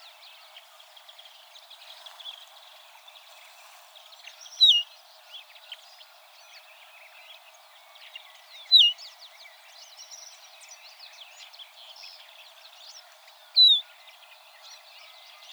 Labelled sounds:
Tropeiro Seedeater (Sporophila beltoni)
- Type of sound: song